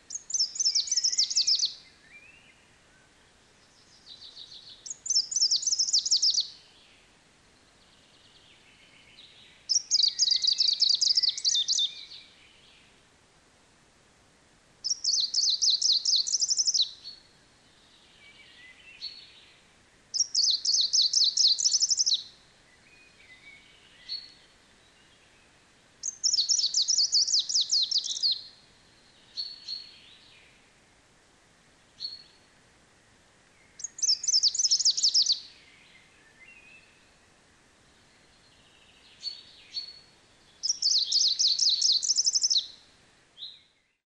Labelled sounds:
Greenish Warbler (Phylloscopus trochiloides)
- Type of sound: song